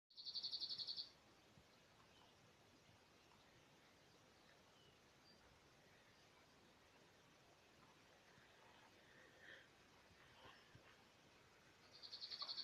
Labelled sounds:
Cirl Bunting (Emberiza cirlus)
- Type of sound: song
- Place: Saint-Quay-Portrieux, Côtes-d'Armor, Bretagne, France
- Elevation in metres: 10
- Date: 2017-06-19 17:18
- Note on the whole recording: (Aussi) Chardonneret élégant (Carduelis carduelis) · flight call Pouillot véloce (Phylloscopus collybita) · song